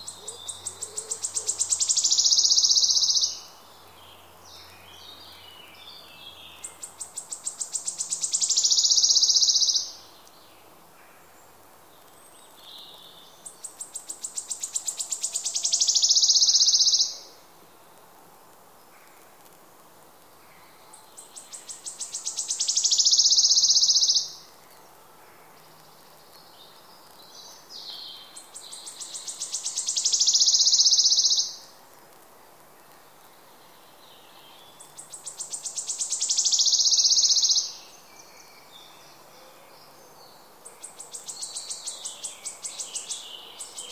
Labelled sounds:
Wood Warbler (Phylloscopus sibilatrix)
- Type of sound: song